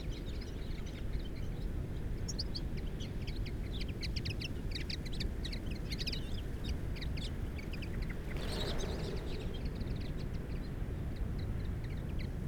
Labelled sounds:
European Goldfinch (Carduelis carduelis)